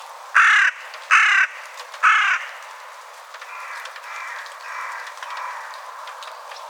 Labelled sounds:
Carrion Crow (Corvus corone)
- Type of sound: call
- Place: Baikal Ringing Station, Tankhoy, Irkutsk, Russian Federation
- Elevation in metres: 440
- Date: 2018-05-31 18:55